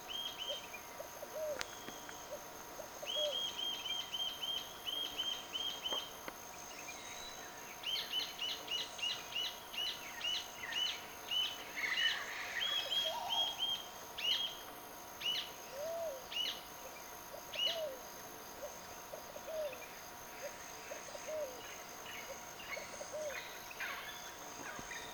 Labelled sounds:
Red-billed Pigeon (Patagioenas flavirostris)
- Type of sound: song